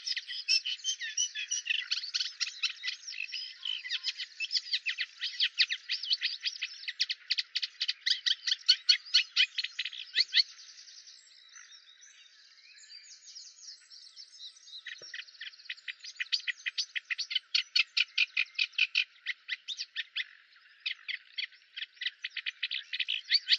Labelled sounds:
Eurasian Reed Warbler (Acrocephalus scirpaceus)
- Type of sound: song